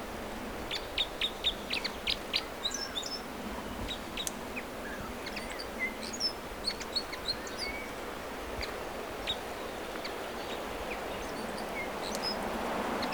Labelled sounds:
Red Crossbill (Loxia curvirostra)